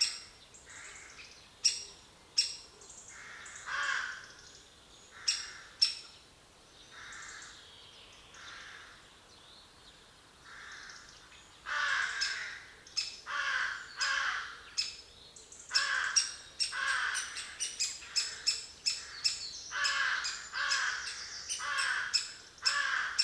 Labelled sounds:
Great Spotted Woodpecker (Dendrocopos major)